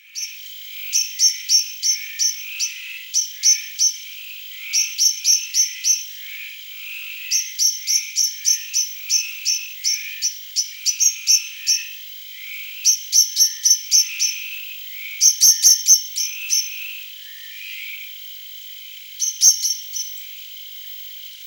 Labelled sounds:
Common Blackbird (Turdus merula)
- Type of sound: call
- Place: Tarifa, Spain
- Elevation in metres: 30
- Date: 2015-03-28 17:30